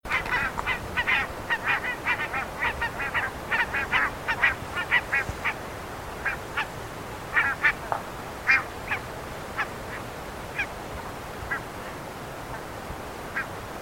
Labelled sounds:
Barnacle Goose (Branta leucopsis)
- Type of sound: flight call
- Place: Gedser, Kroghage, Denmark
- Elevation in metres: 3
- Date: 2017-11-04 10:49
- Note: Call from 12 birds flyby - wintering in area. Filtering option 'high pass' used in Audacity. In addition, a volume increase applied